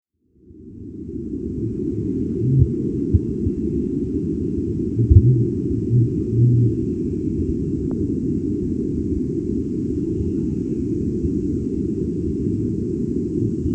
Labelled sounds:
Blue-billed Curassow (Crax alberti)
- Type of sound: booming
- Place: RNA El Paujil, Santander, Colombia
- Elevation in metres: 310
- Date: 2011-02-02 08:00